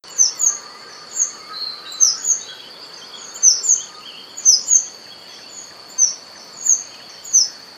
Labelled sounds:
Chestnut-vented Conebill (Conirostrum speciosum)
- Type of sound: song
- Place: Santa Rita do Novo Destino, Goiás, Chácara Jayrson, Brazil
- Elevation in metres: 500
- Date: 2020-07-10 8:15